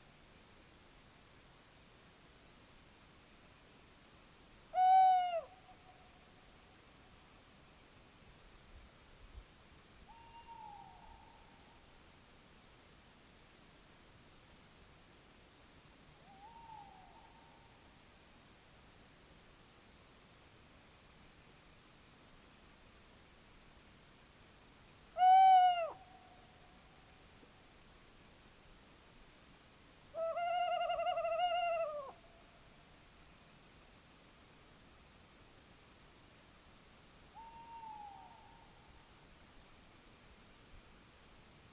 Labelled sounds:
Tawny Owl (Strix aluco)
- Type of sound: song